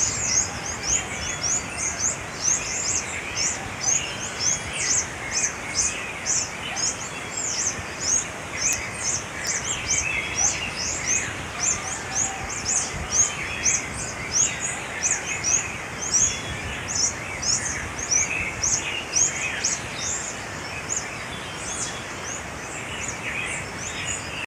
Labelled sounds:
Rufous-chested Tanager (Thlypopsis ornata)
- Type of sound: group chatter